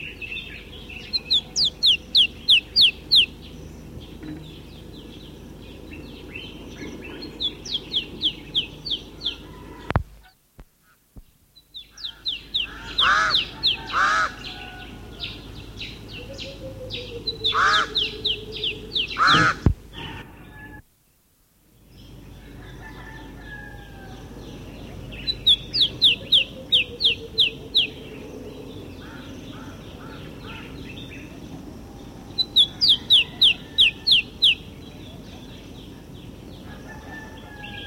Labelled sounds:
Splendid Sunbird (Cinnyris coccinigastrus)
- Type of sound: song